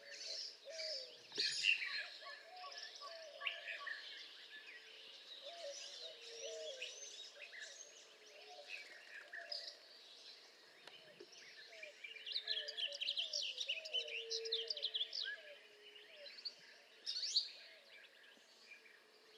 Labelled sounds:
Thick-billed Kingbird (Tyrannus crassirostris)
- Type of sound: call